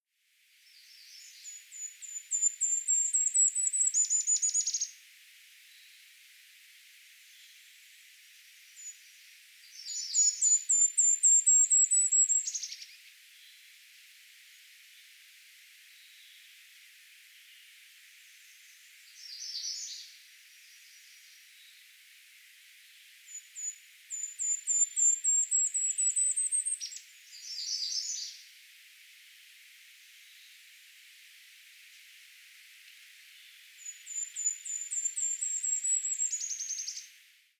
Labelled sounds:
Golden-crowned Kinglet (Regulus satrapa)
- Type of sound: song
- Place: Locust Spring, Blue Grass, Highland County, Virginia, United States
- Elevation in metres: 1100
- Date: 2017-06-03 11:20
- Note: Field Number: VA2017 JRS 69